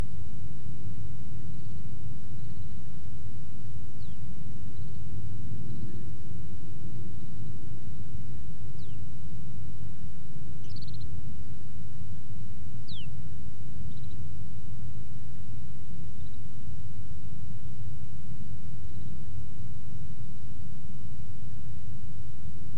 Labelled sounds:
Snow Bunting (Plectrophenax nivalis)
- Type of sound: flight call
- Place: Tory Island, County Donegal, County Donegal, Ireland
- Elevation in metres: 10
- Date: 2021-10-15 08:30